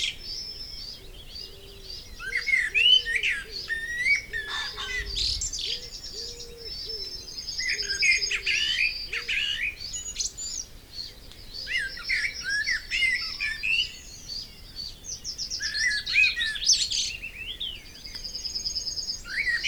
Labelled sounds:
Willow Warbler (Phylloscopus trochilus)